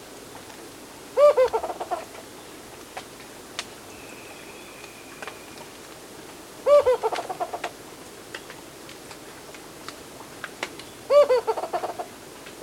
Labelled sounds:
Jocotoco Antpitta (Grallaria ridgelyi)